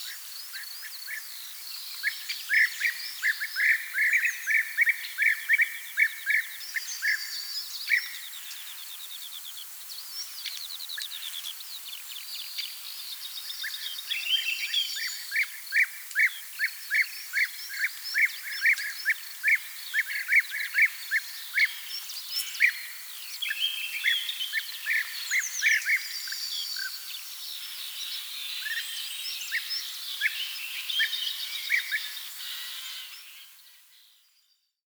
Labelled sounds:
European Bee-eater (Merops apiaster)
- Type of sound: call, flight call
- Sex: female, male
- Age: adult
- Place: Aichach-Friedberg (near Petersdorf), Swabia, Bavaria, Germany
- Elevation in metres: 480
- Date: 2023-07-09 07:51
- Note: 2/3 Bee-eaters (out of a maximum of 5 breeding pairs) in a gravel pit (adjacent to a field copse) with numerous breeding burrows. They often sit on more or less bare tree branches with food in their beaks. Very warm, increasingly hot from 10:00